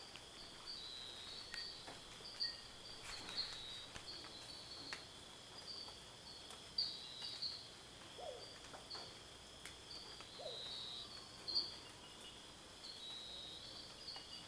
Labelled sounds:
Mottled Owl (Strix virgata)
- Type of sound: call
- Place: rancho naturalista, Costa Rica
- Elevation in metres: 1000
- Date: 2018-03-08 20:00